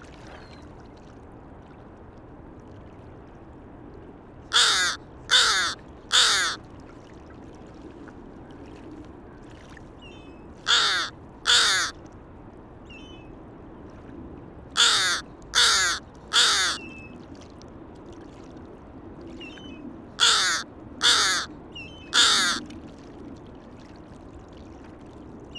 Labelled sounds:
American Crow (Corvus brachyrhynchos)
- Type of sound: call